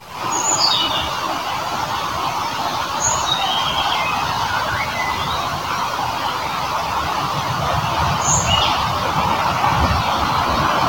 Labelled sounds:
Blue-throated Blue Flycatcher (Cyornis rubeculoides)
- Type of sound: call, song
- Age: adult
- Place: Alagarmalai R.F., Madurai, Tamil Nadu, India
- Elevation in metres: 360
- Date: 2021-11-14 15:30